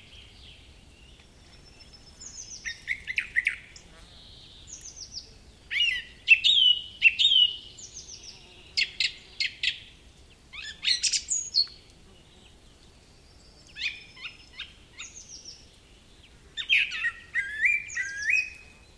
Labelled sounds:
Song Thrush (Turdus philomelos)
- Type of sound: song